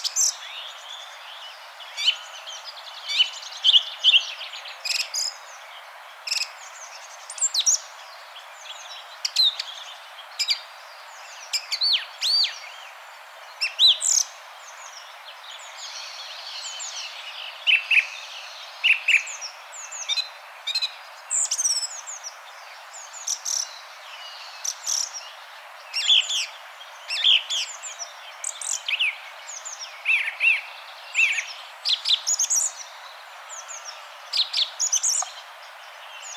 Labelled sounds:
Song Thrush (Turdus philomelos)
- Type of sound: song